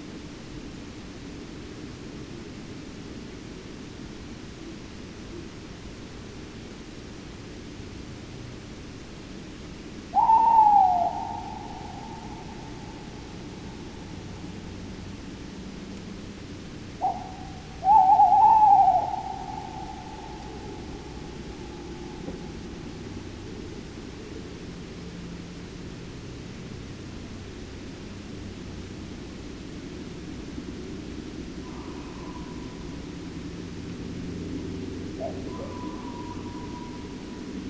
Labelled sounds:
Tawny Owl (Strix aluco)
- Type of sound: song